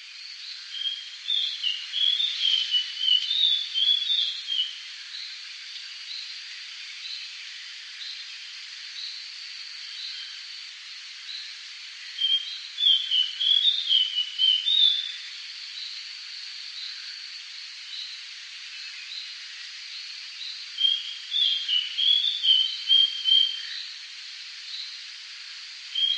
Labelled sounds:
Iringa Akalat (Sheppardia lowei)
- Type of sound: song